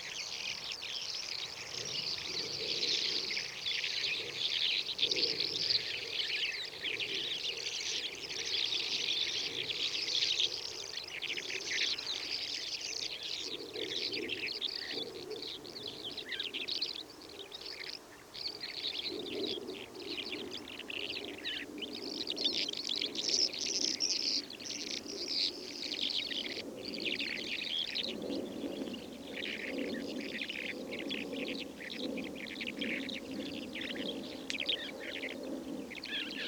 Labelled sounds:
Calandra Lark (Melanocorypha calandra)